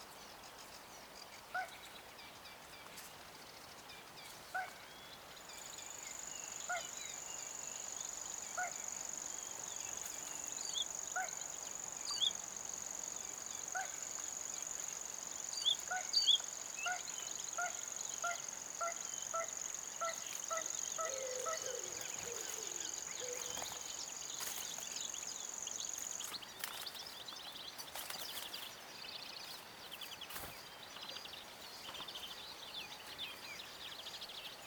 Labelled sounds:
Common Grasshopper Warbler (Locustella naevia)
- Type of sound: song